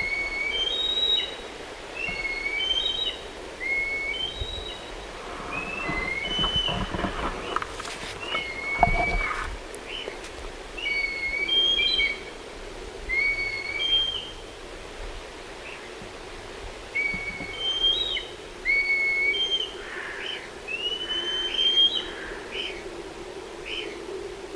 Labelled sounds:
Red Kite (Milvus milvus)
- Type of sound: call